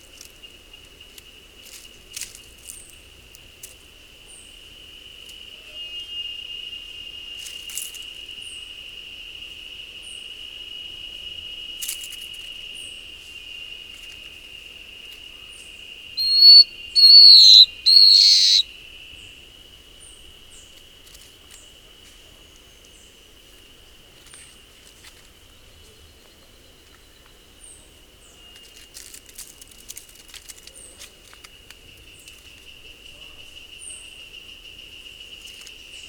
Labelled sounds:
Scaled Antbird (Drymophila squamata)
- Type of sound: song